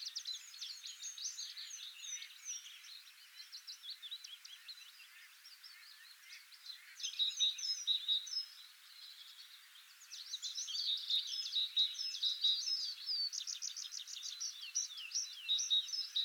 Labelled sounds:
Tree Pipit (Anthus trivialis)
- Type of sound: song